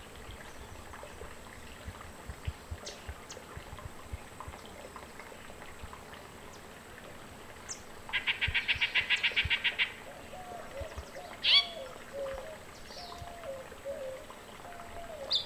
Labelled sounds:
Yellow-breasted Chat (Icteria virens)
- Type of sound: song
- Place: Empire Gulch, Las Cienegas NCA, Pima County, Arizona, United States
- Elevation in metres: 1400
- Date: 2021-05-12 09:25